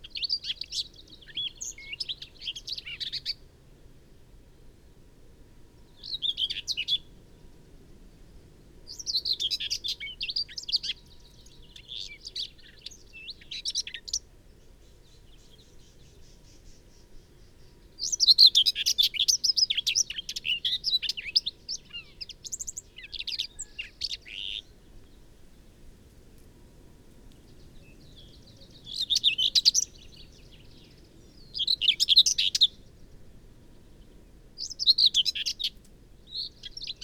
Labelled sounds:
Common Whitethroat (Curruca communis)
- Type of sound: song